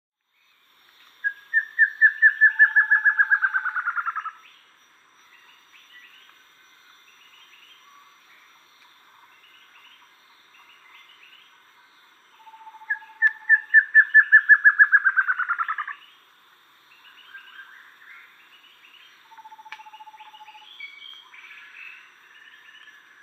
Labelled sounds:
Scarlet-rumped Trogon (Harpactes duvaucelii)
- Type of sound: song
- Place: Jenut Muda trail. Taman Negara, Pahang, Malaysia
- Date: 2014-06-01 10:30